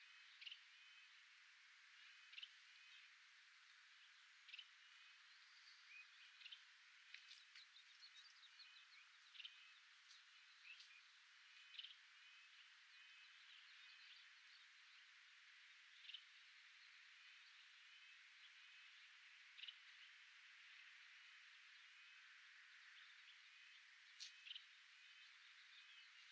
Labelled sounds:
Western Tanager (Piranga ludoviciana)
- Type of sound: call
- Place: Fort Collins, Larimer County, Colorado, United States
- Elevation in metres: 1600
- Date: 2016-10-02 07:30